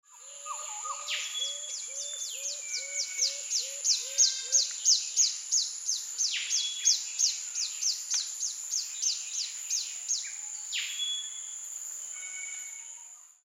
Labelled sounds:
Black Sunbird (Leptocoma aspasia)
- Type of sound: call, calls
- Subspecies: aspasia
- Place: Iniok, East Sepik Province, Papua New Guinea
- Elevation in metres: 45
- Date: 2010-06-14 08:15